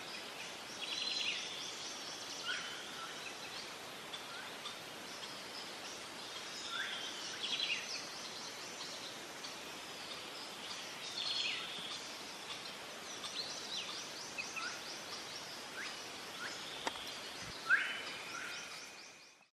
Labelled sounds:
Pale-browed Tinamou (Crypturellus transfasciatus)
- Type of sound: song